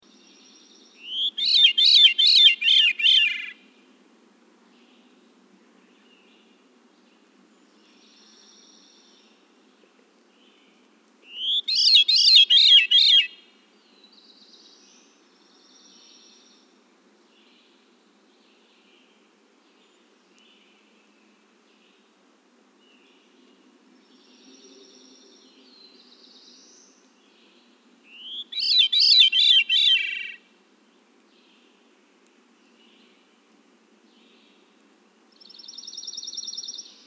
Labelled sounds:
Veery (Catharus fuscescens)
- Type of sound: song
- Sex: male
- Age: adult
- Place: Lancy Brook Wetlands Brookline / Mason, Hillsborough County, New Hampshire, United States
- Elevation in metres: 110
- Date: 2019-07-03 10:30